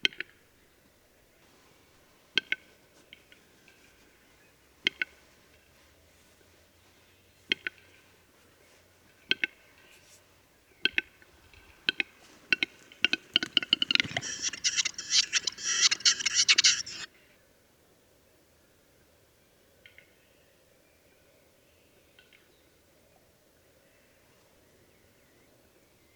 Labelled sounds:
Western Capercaillie (Tetrao urogallus)
- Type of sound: song